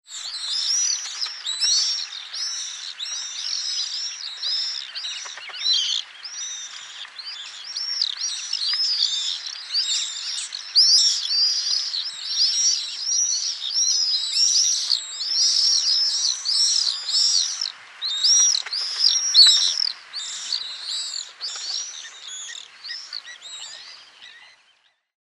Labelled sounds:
Common Swift (Apus apus)
- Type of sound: call
- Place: Mahango Game reserve, Namibia
- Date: 2016-11-21 8:30